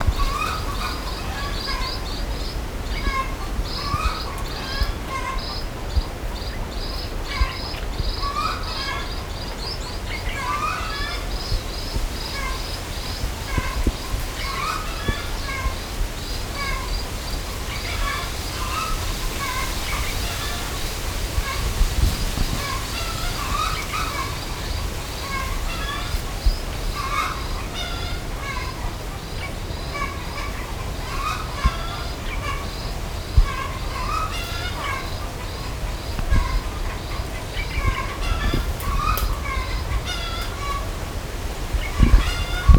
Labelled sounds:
White-rumped Munia (Lonchura striata)
- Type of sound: call
- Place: 梅林公園, 雲林縣, 台灣, Taiwan
- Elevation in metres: 70
- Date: 2023-08-13 13:19